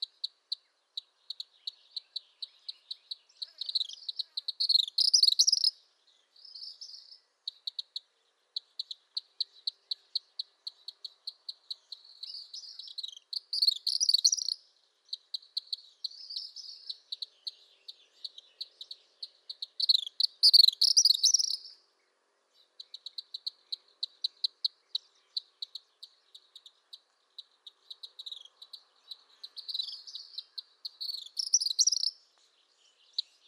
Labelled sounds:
Tropical Kingbird (Tyrannus melancholicus)
- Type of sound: song